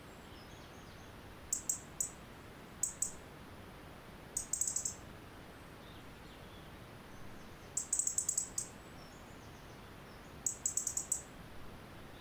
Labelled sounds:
European Robin (Erithacus rubecula)
- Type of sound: call
- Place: Plévin, Côtes-d'Armor, Bretagne, France
- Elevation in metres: 190
- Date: 2019-08-19 07:00